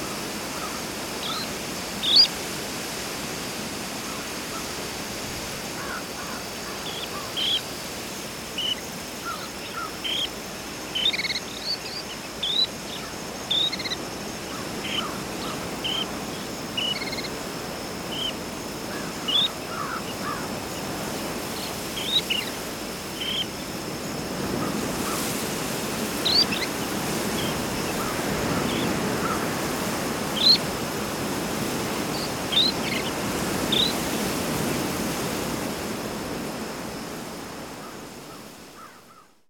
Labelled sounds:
Least Sandpiper (Calidris minutilla)
- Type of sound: call